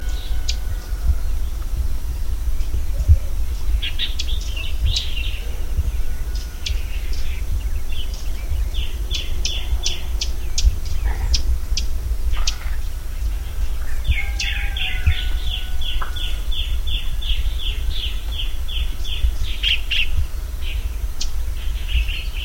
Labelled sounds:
Dusky Warbler (Phylloscopus fuscatus)
- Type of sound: call
- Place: Guangxi province, Yizhou, Beishanzhen, Shanli, China
- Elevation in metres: 240
- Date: 2011-04-12